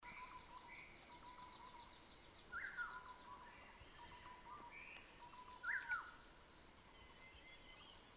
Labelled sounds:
Rufous-faced Warbler (Abroscopus albogularis)
- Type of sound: song
- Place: Huben, Taiwan
- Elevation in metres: 240
- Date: 2009-04-23 11:30